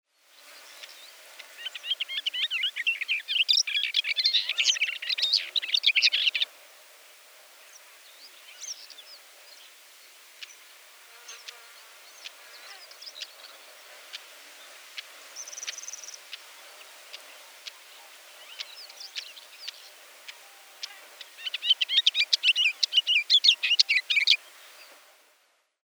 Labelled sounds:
Booted Warbler (Iduna caligata)
- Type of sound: call, song
- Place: Korgalzhyn region, Akmola, Kazakhstan
- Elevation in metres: 316
- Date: 2013-05-17 13:00